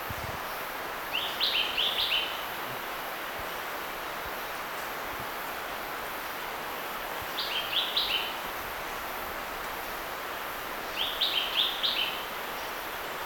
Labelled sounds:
Black-headed Apalis (Apalis melanocephala)
- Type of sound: call
- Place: Vikongwa camp and general area, Ndundulu, Udzungwa Mts, Tanzania
- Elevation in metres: 1385
- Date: 2018-11-03 12:45